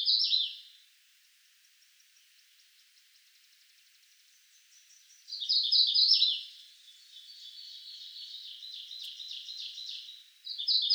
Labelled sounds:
Magnolia Warbler (Setophaga magnolia)
- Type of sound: song